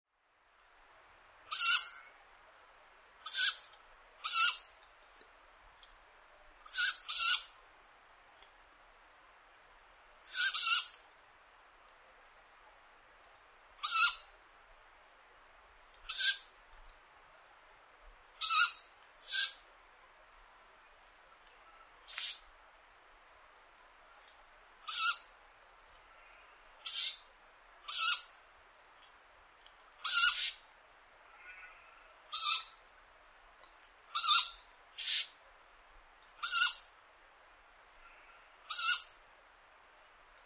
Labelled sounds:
Tawny Owl (Strix aluco)
- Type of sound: begging call
- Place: Kindrogan Field Centre, Enochdhu, United Kingdom
- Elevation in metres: 260
- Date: 2017-06-12 23:30
- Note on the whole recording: Begging calls from three fledged chicks. Older chick with louder, more advanced vocals